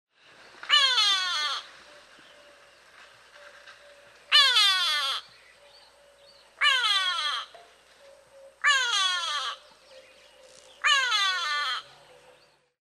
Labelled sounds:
Grey Go-away-bird (Crinifer concolor)
- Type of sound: call
- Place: Punda Maria area, Kruger National Park, Limpopo, South Africa
- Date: 2013-02-06 16:00